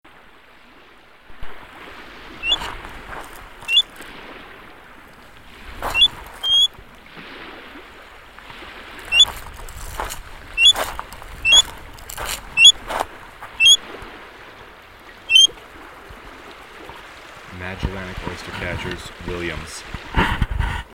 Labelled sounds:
Magellanic Oystercatcher (Haematopus leucopodus)
- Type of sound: call
- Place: Punta Gusano, Puerto Williams, Chile
- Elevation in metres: 0
- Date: 2010-01-16